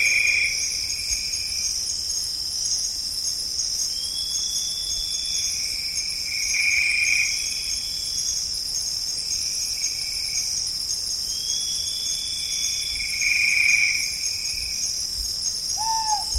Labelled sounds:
Reddish Scops Owl (Otus rufescens)
- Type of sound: song